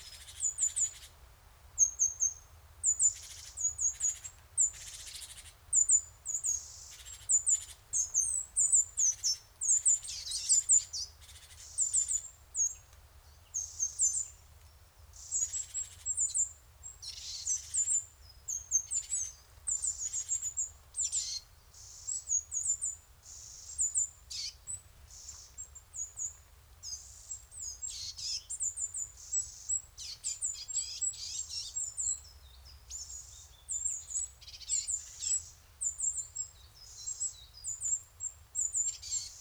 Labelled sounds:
Coal Tit (Periparus ater)